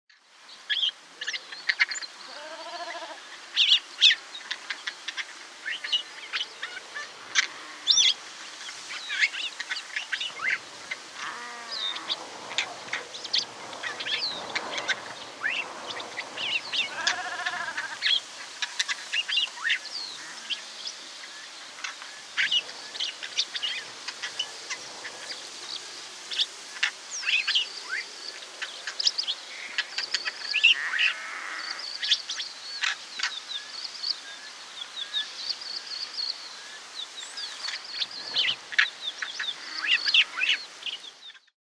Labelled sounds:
Pied Starling (Lamprotornis bicolor)
- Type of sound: call
- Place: South of Swellendam, Western Cape, South Africa
- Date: 2017-09-27 12:00